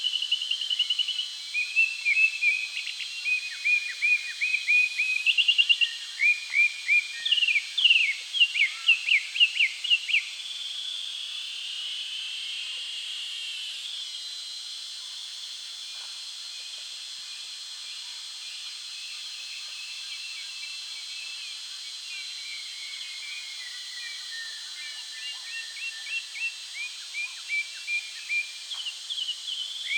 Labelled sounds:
Bearded Scrub Robin (Cercotrichas quadrivirgata)
- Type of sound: song